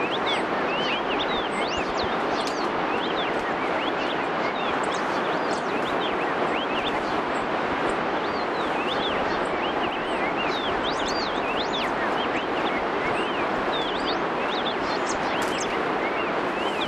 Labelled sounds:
Plain-tailed Wren (Pheugopedius euophrys)
- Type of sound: duet, song
- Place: Otuto forest, Peru
- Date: 2003-06-19